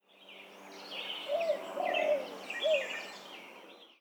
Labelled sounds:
Spotted Dove (Spilopelia chinensis)
- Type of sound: song
- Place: Alexandra Falls, Black River Gorges National Park, Savanne District, Mauritius
- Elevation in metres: 650
- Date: 2017-10-03 09:30